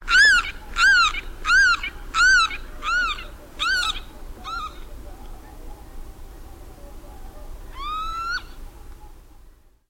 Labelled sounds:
Northern Lapwing (Vanellus vanellus)
- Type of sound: alarm call
- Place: Vuontee, Laukaa, Central Finland, Finland
- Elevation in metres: 90
- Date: 2011-04-15 07:00